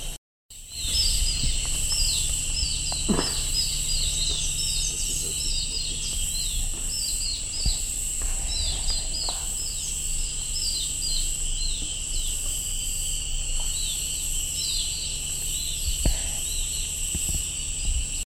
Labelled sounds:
Dusky White-eye (Zosterops finschii)
- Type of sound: song